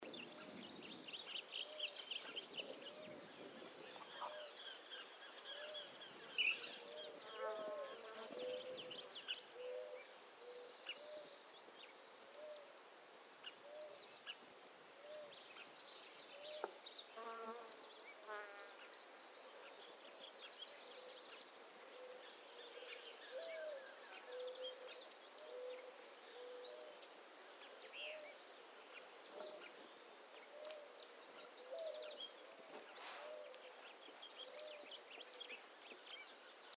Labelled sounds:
Common Ground Dove (Columbina passerina)
- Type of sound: song
- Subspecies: pallescens
- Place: Clanton Cienega, Hidalgo County, New Mexico, United States
- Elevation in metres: 1500
- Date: 2016-05-14 07:28